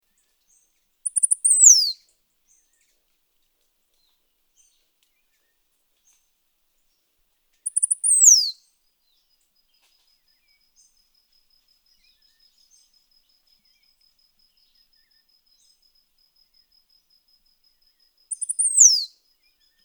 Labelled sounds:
Yellow-throated Tanager (Iridosornis analis)
- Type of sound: song
- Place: Tepui Trail, Cabañas Yankuam, Zamora-Chinchipe, Ecuador
- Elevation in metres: 1650
- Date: 2011-08-12 10:20